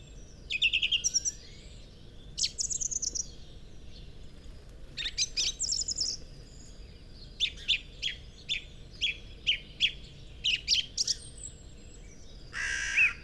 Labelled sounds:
Song Thrush (Turdus philomelos)
- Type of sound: song